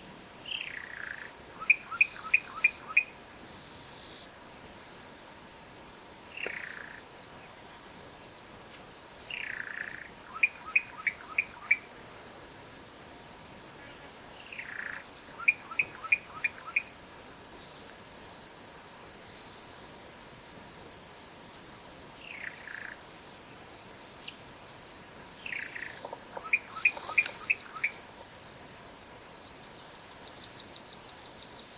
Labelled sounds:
Bokmakierie (Telophorus zeylonus)
- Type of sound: song